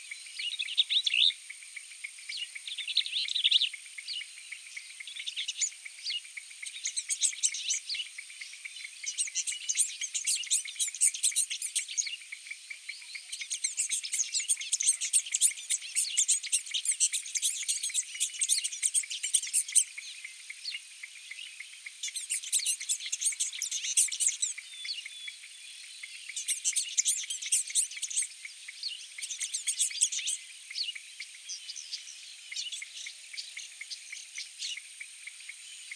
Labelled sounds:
Bell's Vireo (Vireo bellii)